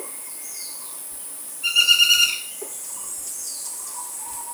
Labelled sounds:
Rufous Woodpecker (Micropternus brachyurus)
- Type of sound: call
- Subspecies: phaioceps
- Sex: male
- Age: adult
- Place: Kaeng Krachan National Park, Km 30-32 past Panoenthung Campsite, Phetchaburi, Thailand
- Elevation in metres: 900
- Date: 2024-03-12 07:00